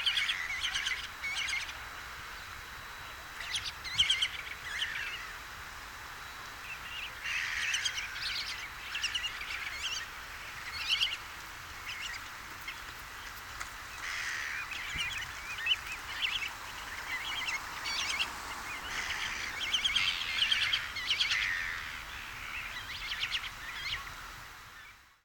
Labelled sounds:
Black-tailed Godwit (Limosa limosa)
- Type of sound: call